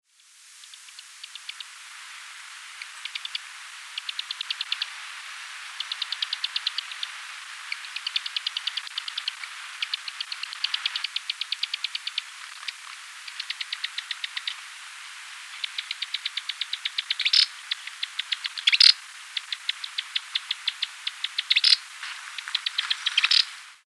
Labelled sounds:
Rufous-sided Pygmy Tyrant (Euscarthmus rufomarginatus)
- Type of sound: call
- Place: Chapada dos Guimaraes, Mato Grosso, Brazil
- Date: 2001-07-12